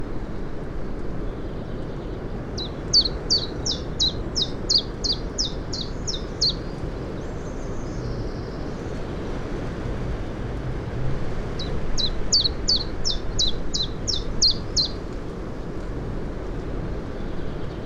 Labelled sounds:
Common Chiffchaff (Phylloscopus collybita)
- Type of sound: song
- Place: Derrynafinnia, County Cork, Ireland
- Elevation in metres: 0
- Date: 2021-04-17 10:00